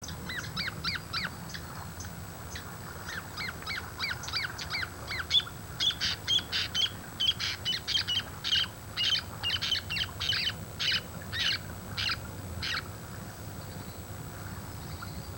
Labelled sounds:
Orange-breasted Thornbird (Phacellodomus ferrugineigula)
- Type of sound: duet, song
- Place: 07018 Praia do Laranjal - Pelotas, Rio Grande do Sul, Brazil
- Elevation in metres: 0
- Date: 2008-08-09 08:11